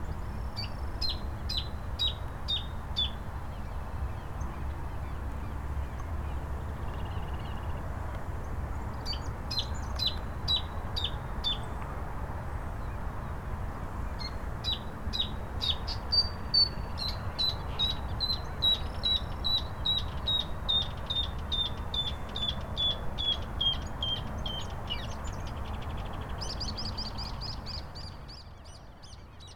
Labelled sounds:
Freckle-breasted Thornbird (Phacellodomus striaticollis)
- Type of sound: song
- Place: Arroyo Ludueña, Funes, Santa Fe, Argentina
- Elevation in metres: 20
- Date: 2022-07-10 09:00
- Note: Singing in the Ludueña river. Cantando en la costa del arroyo Ludueña